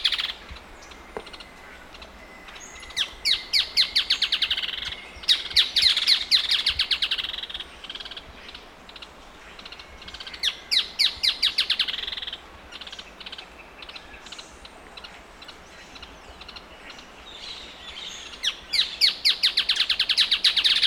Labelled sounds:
Striated Softtail (Thripophaga macroura)
- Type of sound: song